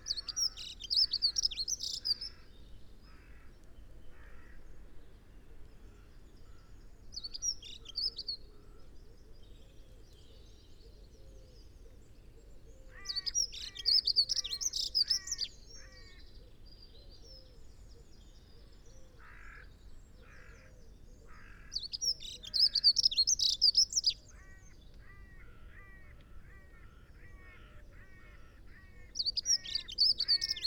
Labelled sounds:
Dunnock (Prunella modularis)
- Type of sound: song